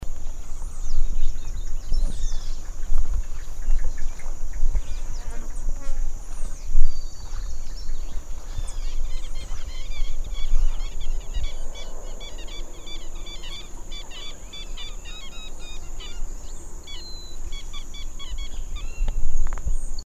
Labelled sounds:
Tricolored Munia (Lonchura malacca)
- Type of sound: call
- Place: Colombia, Valle del Cauca, Municipio de Andalucía, Corregimiento Campo Alegre, Finca Charco de Oro, Humedal La Bolsa
- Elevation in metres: 1000
- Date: 2010-03-17 08:00